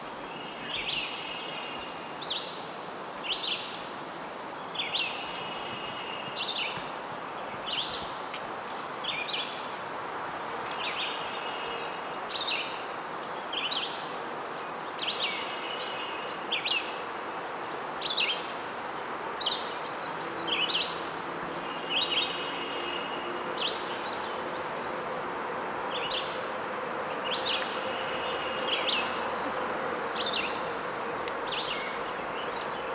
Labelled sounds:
Red-eyed Vireo (Vireo olivaceus)
- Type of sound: song
- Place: Nada Tunnel, Red River Gorge, Kentucky, United States
- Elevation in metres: 380
- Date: 2018-05-04 7:50